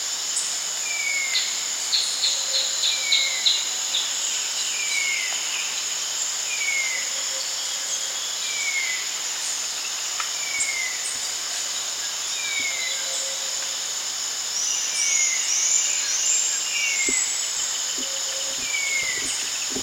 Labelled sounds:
Slaty-capped Shrike-Vireo (Vireolanius leucotis)
- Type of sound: song